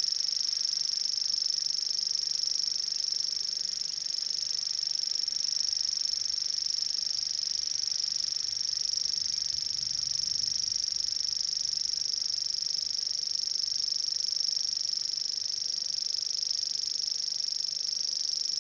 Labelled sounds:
Common Grasshopper Warbler (Locustella naevia)
- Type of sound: song